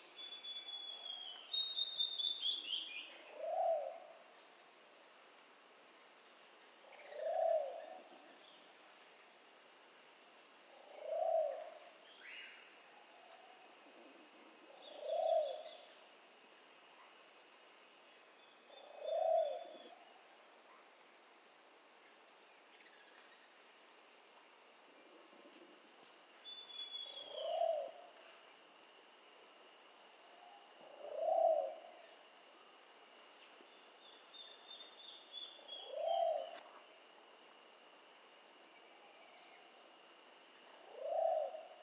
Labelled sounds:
Plumbeous Pigeon (Patagioenas plumbea)